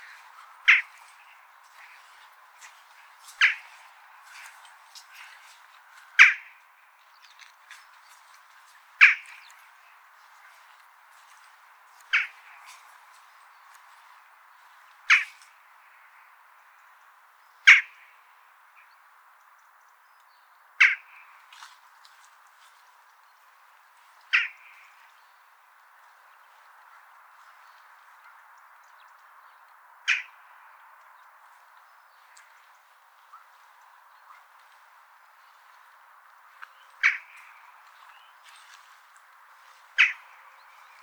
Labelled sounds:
Western Jackdaw (Coloeus monedula)
- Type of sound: call
- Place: Orbetello lagoon, Orbetello, Italy
- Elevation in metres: 0
- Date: 2013-02-17 08:00
- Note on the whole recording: the bird is perched